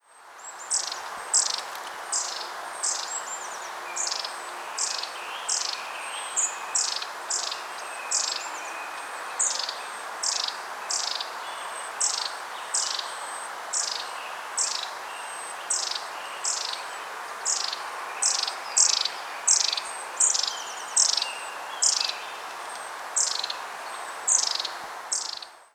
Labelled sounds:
Long-tailed Tit (Aegithalos caudatus)
- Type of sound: call
- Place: Tychy, Tychy, śląskie, Poland
- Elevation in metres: 260
- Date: 2019-03-07 17:30
- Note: Pair of birds in mixed forest. High pass filter 2000 Hz. ZOOM H1